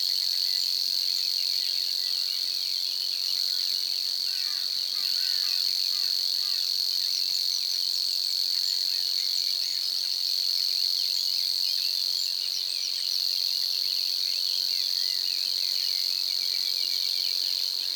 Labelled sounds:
Savi's Warbler (Locustella luscinioides)